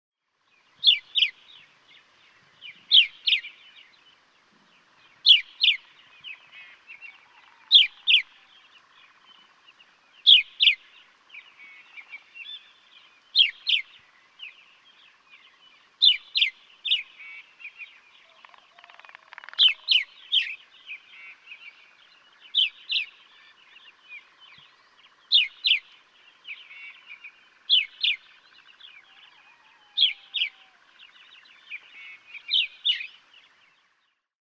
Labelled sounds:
Yellow-throated Bush Sparrow (Gymnoris superciliaris)
- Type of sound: song
- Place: Minyanya plain woodland edge, North-western province, Zambia
- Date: 2019-09-26 05:45